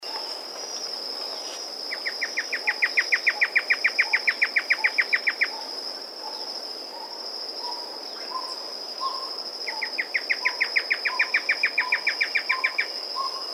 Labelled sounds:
Black-hooded Antwren (Formicivora erythronotos)
- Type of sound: song
- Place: 6km north of Perequê, RJ, Brazil
- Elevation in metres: 20
- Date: 1999-03-01 07:50
- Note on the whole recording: low bushy secondary growth near humid forest - male in foreground, female quieter, in background